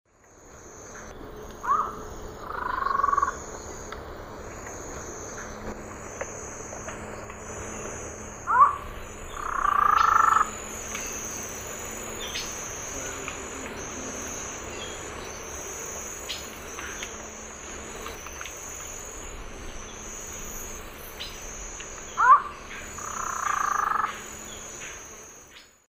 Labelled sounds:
Castelnau's Antshrike (Thamnophilus cryptoleucus)
- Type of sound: call
- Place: Orellana: river island at Añangu, Ecuador
- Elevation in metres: 220